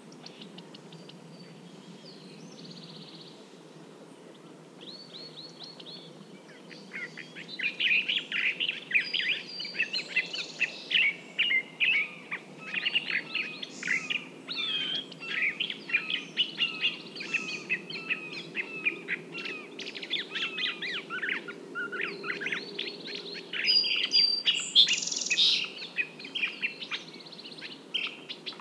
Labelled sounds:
California Thrasher (Toxostoma redivivum)
- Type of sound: song